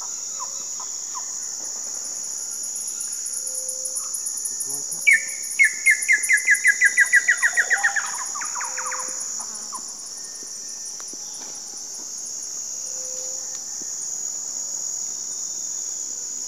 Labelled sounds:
White-lined Antbird (Myrmoborus lophotes)
- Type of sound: song